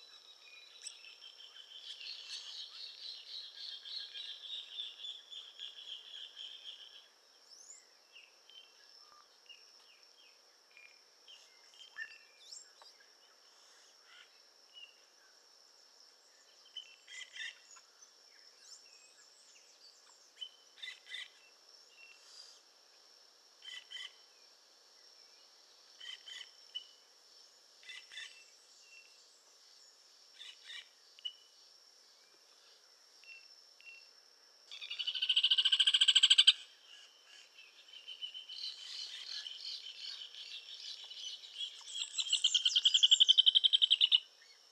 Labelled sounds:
Rufous Hornero (Furnarius rufus)